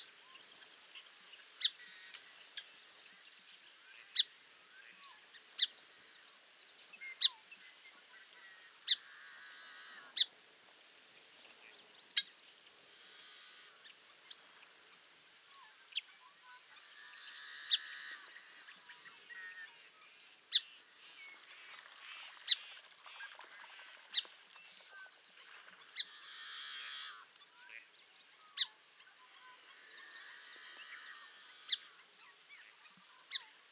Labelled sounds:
Red-winged Blackbird (Agelaius phoeniceus)
- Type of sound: call